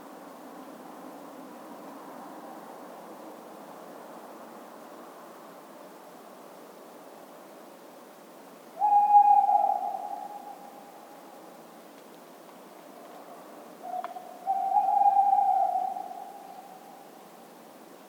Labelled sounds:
Tawny Owl (Strix aluco)
- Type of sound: song